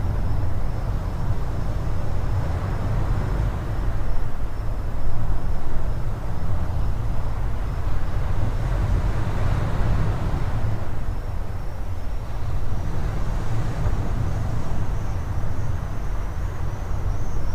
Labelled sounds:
White-rumped Swift (Apus caffer)